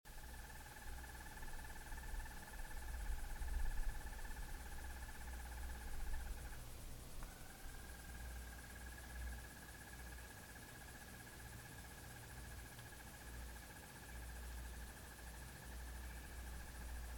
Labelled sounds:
Ash-colored Tapaculo (Myornis senilis)
- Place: La Cristalina, Colombia
- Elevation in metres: 3300
- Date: 2002-02-19